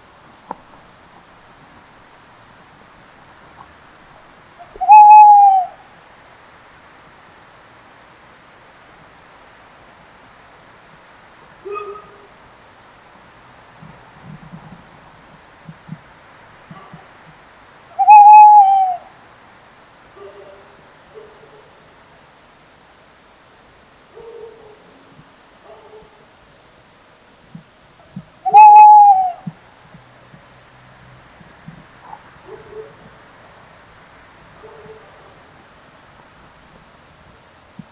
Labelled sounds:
Tawny Owl (Strix aluco)
- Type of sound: call